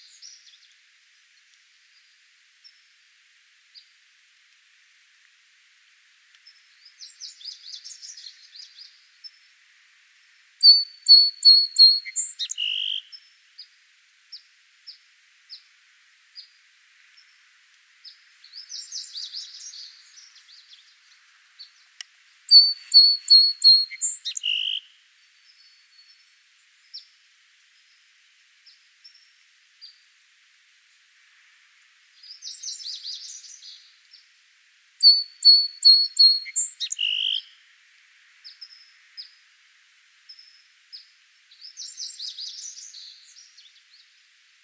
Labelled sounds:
Song Sparrow (Melospiza melodia)
- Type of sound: song